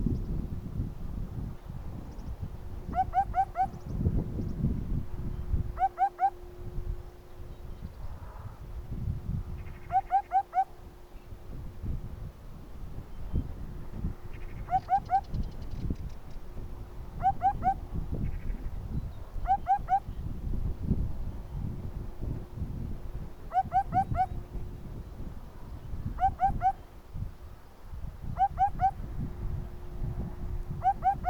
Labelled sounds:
Eurasian Hoopoe (Upupa epops)
- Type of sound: call